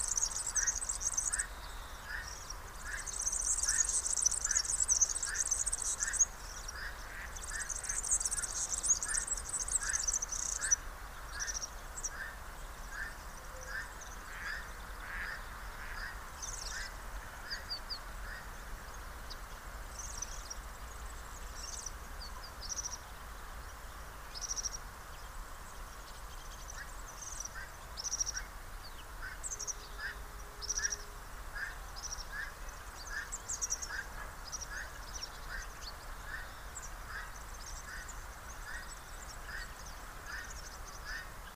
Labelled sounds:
European Serin (Serinus serinus)